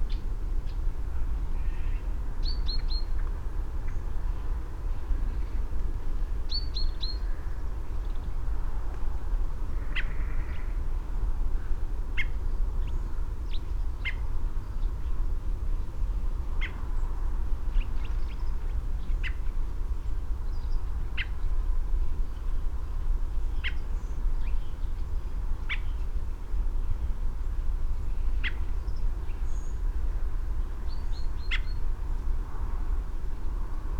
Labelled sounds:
Redwing (Turdus iliacus)